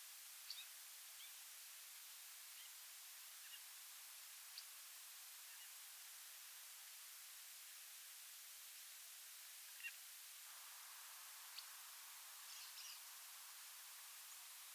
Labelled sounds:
Willow Flycatcher (Empidonax traillii)